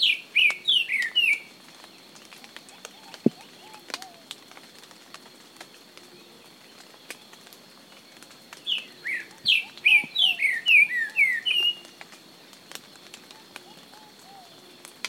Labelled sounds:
Streaked Saltator (Saltator striatipectus)
- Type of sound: song